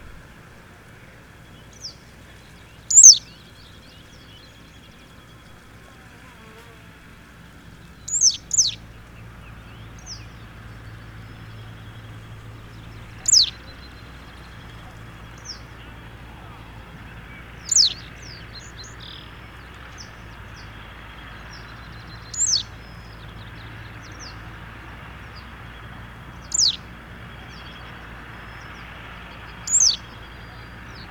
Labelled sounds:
Citrine Wagtail (Motacilla citreola)
- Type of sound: call